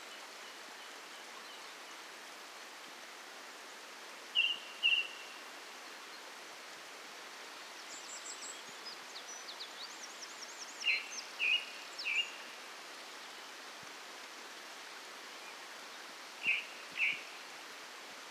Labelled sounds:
Ring Ouzel (Turdus torquatus)
- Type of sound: song